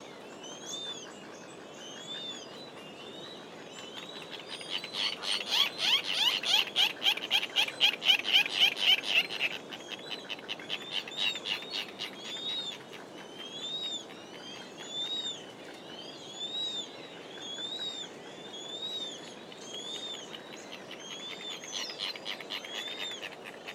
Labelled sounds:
White Tern (Gygis alba)
- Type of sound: call
- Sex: female, male
- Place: Bird Island, Seychelles
- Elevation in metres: 0
- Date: 2018-09-18 09:30
- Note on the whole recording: calls from perched pair